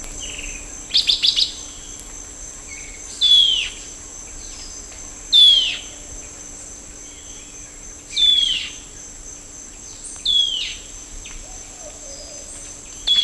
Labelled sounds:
Dot-backed Antbird (Hylophylax punctulatus)
- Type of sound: call
- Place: Noel Kempff Mercado National Park, El Ecanto, Bolivia
- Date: 2002-11-29 09:17
- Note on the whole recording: Perch height 1 m. Distance to mike: 6 m. Response to playback. Bird approached on playback. male (loudest) and female (more distant) calls after playback. Habitat: Evergreen lowland forest, Terra firme forest. Ref: NKM12B530